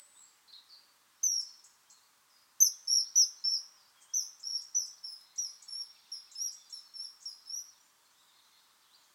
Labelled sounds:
Common Kingfisher (Alcedo atthis)
- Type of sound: call, flight call
- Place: Wetteraukreis (near Bad Vilbel), Darmstadt, Hessen, Germany
- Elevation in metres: 110
- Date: 2020-09-21 07:00